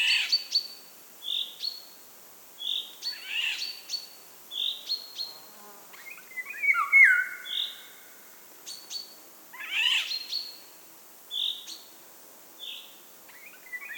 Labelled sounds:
Eurasian Golden Oriole (Oriolus oriolus)